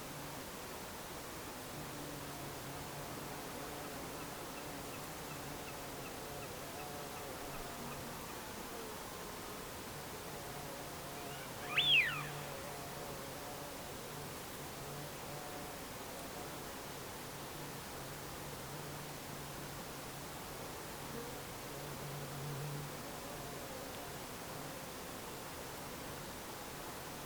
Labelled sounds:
Eurasian Wigeon (Mareca penelope)
- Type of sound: song